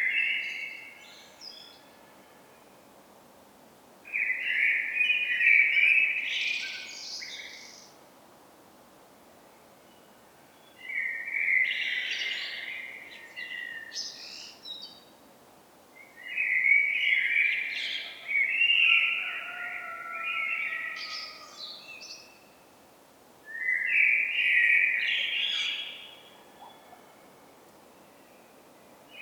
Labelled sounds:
Common Blackbird (Turdus merula)